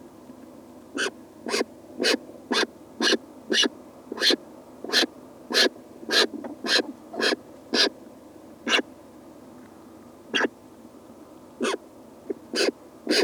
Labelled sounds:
Snow Petrel (Pagodroma nivea)
- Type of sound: call